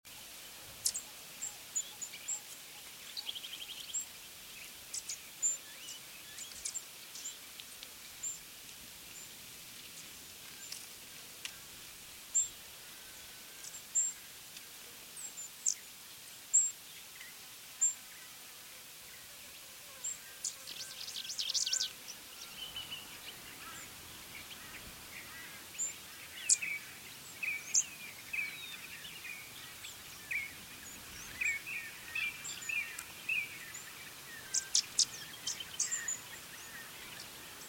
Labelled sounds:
Red-backed Fairywren (Malurus melanocephalus)
- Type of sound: call, song
- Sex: female, male
- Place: Roebuck Plains Station, Western Australia, Australia
- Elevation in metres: 10
- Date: 2018-07-26 10:22
- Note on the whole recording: Family group, with male in breeding plumage. On edge of Roebuck Plains and Acacia scrubland. Calling from tops of, and within, small shrubs. Recording amplified quite a bit, with lower frequencies reduced a lot to bring out the fairy-wren calls